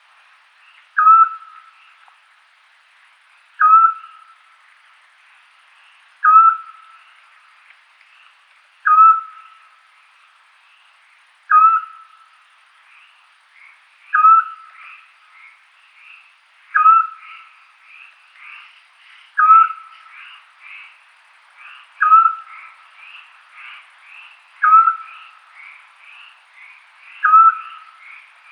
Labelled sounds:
Eurasian Scops Owl (Otus scops)
- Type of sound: song
- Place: Hyères, Var, Provence-Alpes-Côte d'Azur, France
- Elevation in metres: 60
- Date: 2017-06-20 23:00